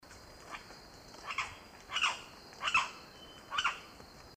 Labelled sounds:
Blond-crested Woodpecker (Celeus flavescens)
- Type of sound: reclamo interacción
- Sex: female
- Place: Bolles-kue, RN Bosque Mbaracayú, Canindeyú, Paraguay
- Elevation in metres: 200
- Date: 1996-05-15 8:00
- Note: Bosque Alto, cielo parcialmente cubierto, temperatura c.20ºC, a unos 10 m del suelo y a c.4 m de una pareja de machos en extraño display (a pesar de la estación) en el que los machos apuntan pico hacia arriba y hacen movimientos rítmicos de cabeza (tengo más detalles del display anotados) por si son de interés